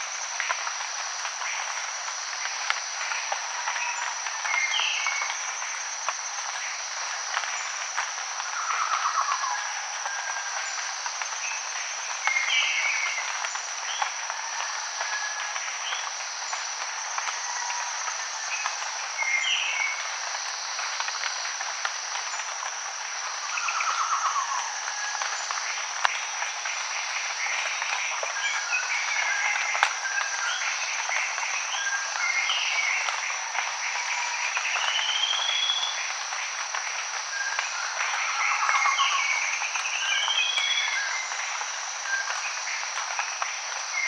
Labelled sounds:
Philippine Trogon (Harpactes ardens)
- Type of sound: song